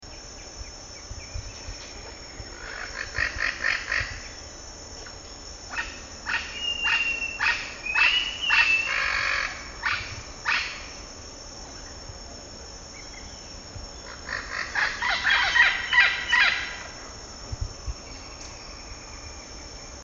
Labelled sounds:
Orange-winged Amazon (Amazona amazonica)
- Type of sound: call, song
- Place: São Sebastião do Passé, Bahia., Brazil
- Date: 2010-02-03 6:24